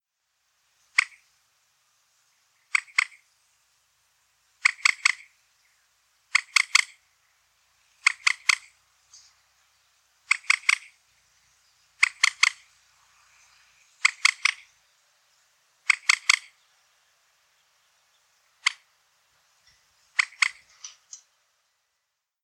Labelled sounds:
Common Moorhen (Gallinula chloropus)
- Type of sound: call
- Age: adult
- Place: Pikkala, Siuntio, Uusimaa, Finland
- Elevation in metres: 0
- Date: 2020-06-26 08:55